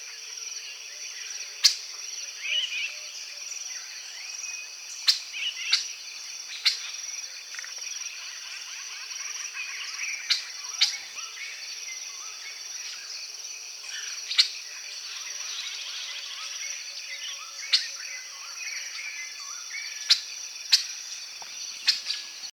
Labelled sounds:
Holub's Golden Weaver (Ploceus xanthops)
- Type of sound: call